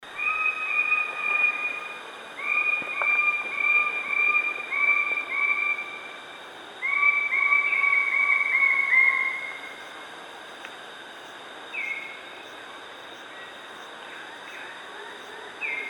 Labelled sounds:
Lesser Bird-of-paradise (Paradisaea minor)
- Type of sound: call
- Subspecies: minor
- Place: Keki Lodge area, Madang Province, Papua New Guinea
- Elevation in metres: 850
- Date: 2015-08-02 14:48